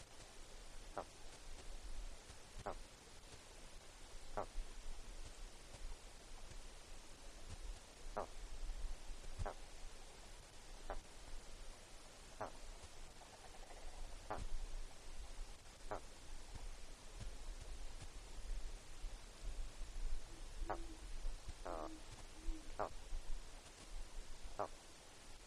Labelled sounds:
Willow Ptarmigan (Lagopus lagopus)
- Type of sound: call